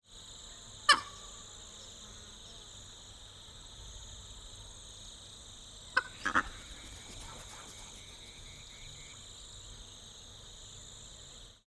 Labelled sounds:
White-faced Heron (Egretta novaehollandiae)
- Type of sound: call
- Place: Guyra, Armidale Regional Council, New South Wales, Australia
- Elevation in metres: 1300
- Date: 2022-02-18 18:00